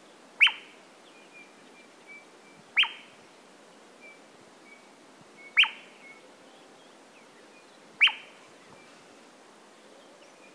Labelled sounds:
Crimson-breasted Shrike (Laniarius atrococcineus)
- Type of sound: call